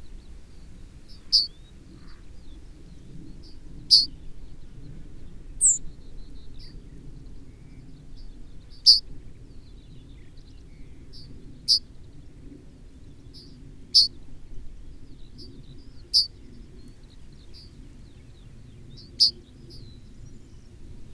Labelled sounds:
Yellowhammer (Emberiza citrinella)
- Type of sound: call